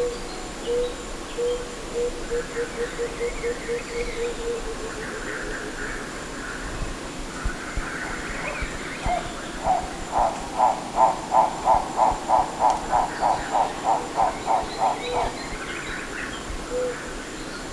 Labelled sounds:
Fischer's Turaco (Tauraco fischeri)
- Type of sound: song